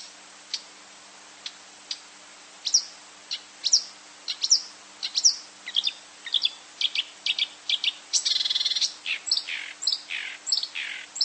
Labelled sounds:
Marsh Warbler (Acrocephalus palustris)
- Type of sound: song